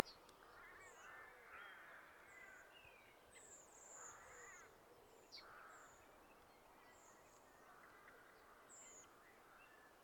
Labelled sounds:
Redwing (Turdus iliacus)
- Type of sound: flight call
- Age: adult
- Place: Arrondissement d'Abbeville (near Oneux), Somme, Hauts-de-France, France
- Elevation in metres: 70
- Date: 2021-03-09 18:29